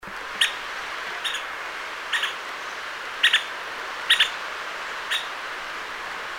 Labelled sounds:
White-backed Woodpecker (Dendrocopos leucotos)
- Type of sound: call
- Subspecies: carpathicus
- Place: Tarnawa Niżna, Bieszczady Mountains, Poland
- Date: 2011-04-01 11:00